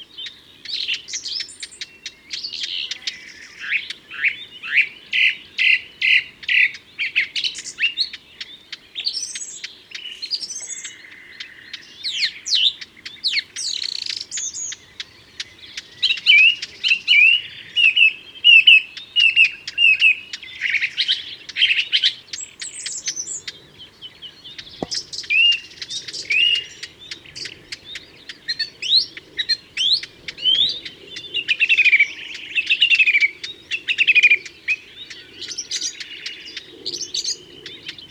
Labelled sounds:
Song Thrush (Turdus philomelos)
- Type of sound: song